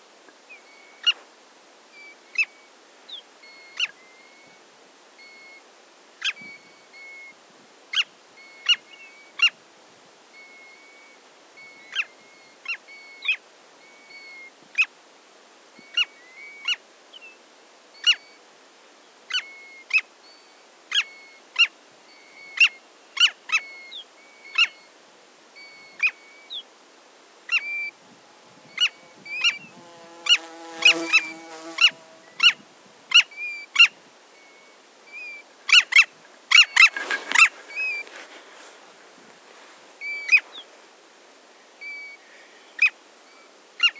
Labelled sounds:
Long-tailed Jaeger (Stercorarius longicaudus)
- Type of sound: alarm call